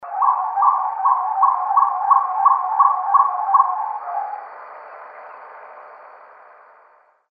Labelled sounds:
Spot-winged Wood Quail (Odontophorus capueira)
- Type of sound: song
- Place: Retiro Sapucai, Caaguazu, Paraguay
- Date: 2002-11-22